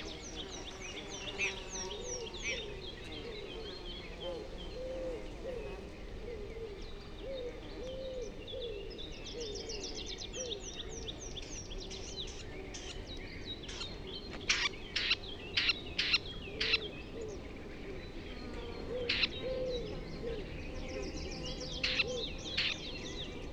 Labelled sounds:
Red-backed Shrike (Lanius collurio)
- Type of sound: song